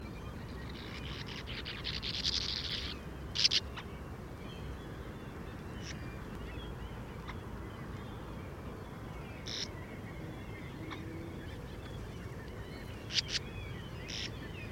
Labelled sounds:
Sand Martin (Riparia riparia)
- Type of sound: call, flight call
- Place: TISNES, TROMSOE, Norway
- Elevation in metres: 0
- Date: 2012-06-06 15:00
- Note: H4n Telinga feeding on small pond